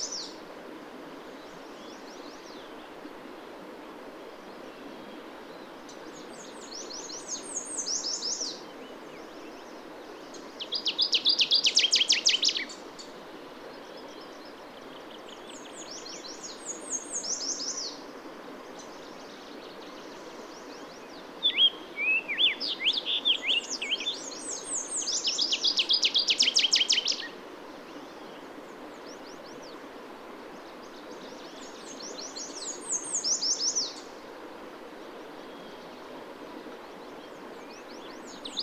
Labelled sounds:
Red Fox Sparrow (Passerella iliaca)
- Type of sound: song